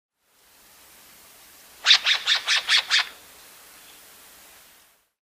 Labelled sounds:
Island Scrub Jay (Aphelocoma insularis)
- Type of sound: flight call
- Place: Scorpion Canyon, Santa Cruz Island, CA, United States
- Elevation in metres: 50
- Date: 2017-01-31 12:30